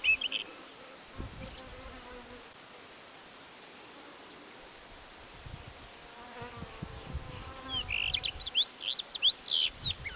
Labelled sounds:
Common Rock Thrush (Monticola saxatilis)
- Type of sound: song